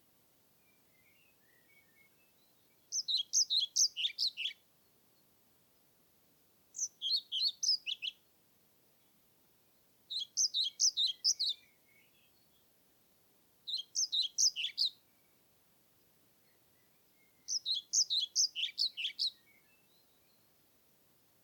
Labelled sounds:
European Pied Flycatcher (Ficedula hypoleuca)
- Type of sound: song